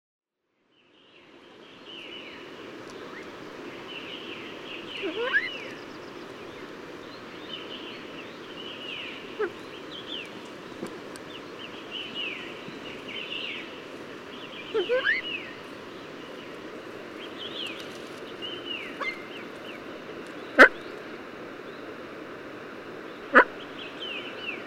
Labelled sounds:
Tibetan Eared Pheasant (Crossoptilon harmani)
- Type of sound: call
- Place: Monastery south of Lhasa, China
- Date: 2019-07-23 19:00